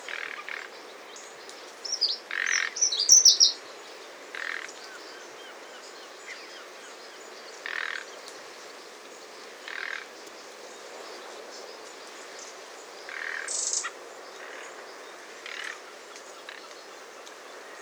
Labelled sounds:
Common Nightingale (Luscinia megarhynchos)
- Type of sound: call
- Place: Ouessant, Finistère, Bretagne, France
- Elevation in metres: 30
- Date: 2020-08-18 08:00